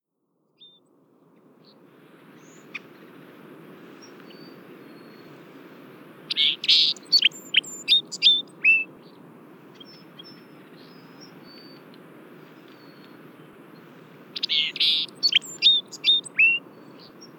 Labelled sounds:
Song Sparrow (Melospiza melodia)
- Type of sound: song
- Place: Oso Flaco Lake, Nipomo, California, United States
- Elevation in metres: 0
- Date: 1998-03-01 10:00
- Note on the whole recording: Recorded with Marantz PMD 222 cassette recorder